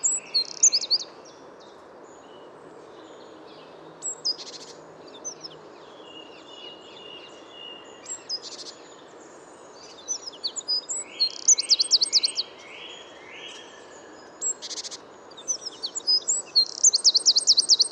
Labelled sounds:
Eurasian Wren (Troglodytes troglodytes)
- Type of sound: song